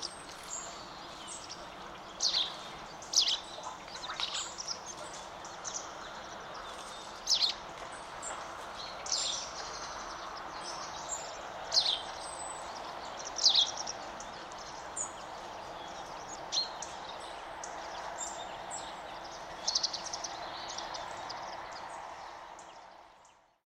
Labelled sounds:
White Wagtail (Motacilla alba)
- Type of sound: call